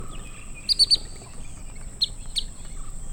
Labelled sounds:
Wood Sandpiper (Tringa glareola)
- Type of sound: call, flight call
- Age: adult
- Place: Ezhome wetlands, India
- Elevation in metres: 0
- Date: 2023-01-28 08:17